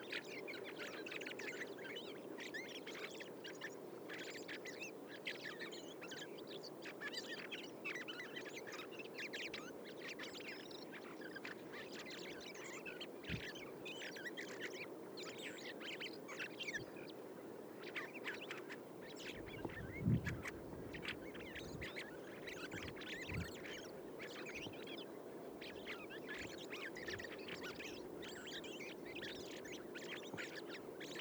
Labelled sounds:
Fieldfare (Turdus pilaris)